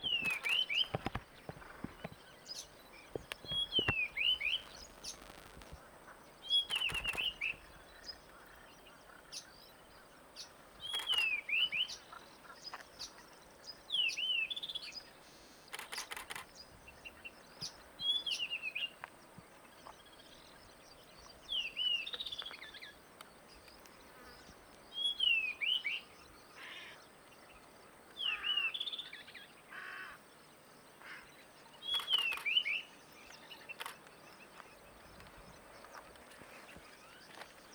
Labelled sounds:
Black Scrub Robin (Cercotrichas podobe)
- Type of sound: song